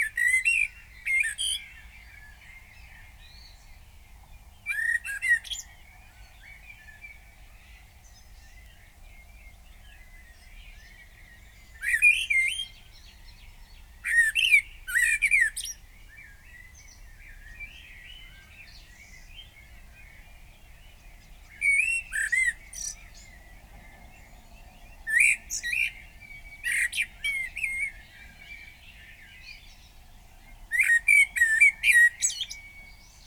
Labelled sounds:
Common Blackbird (Turdus merula)
- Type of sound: song